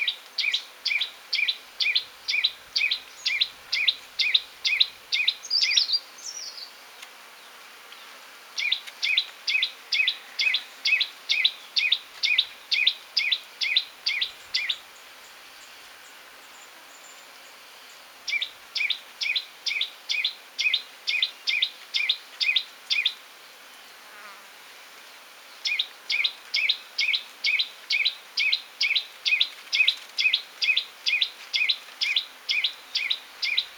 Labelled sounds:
Hill Prinia (Prinia superciliaris)
- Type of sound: song